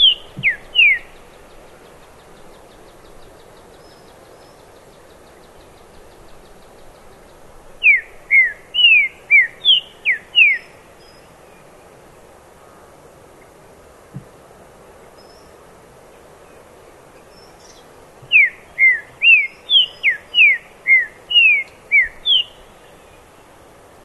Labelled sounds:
Green-winged Saltator (Saltator similis)
- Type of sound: song